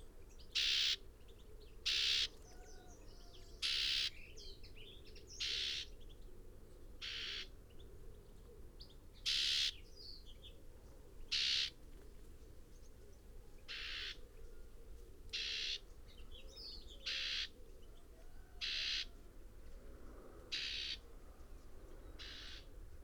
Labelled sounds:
Common Whitethroat (Curruca communis)
- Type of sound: call